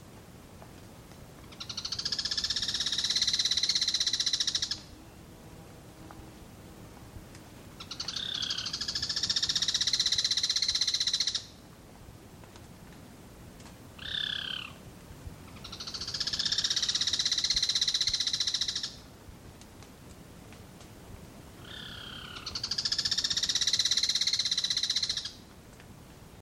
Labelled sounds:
Flammulated Treehunter (Thripadectes flammulatus)
- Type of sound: Rattle